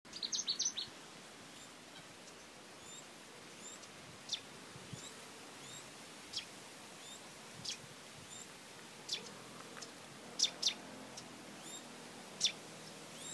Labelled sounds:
Cetti's Warbler (Cettia cetti)
- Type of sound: call, song
- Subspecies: cetti
- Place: Limni Agias, Chania, Crete, Greece
- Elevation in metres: 40
- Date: 2016-09-23 11:10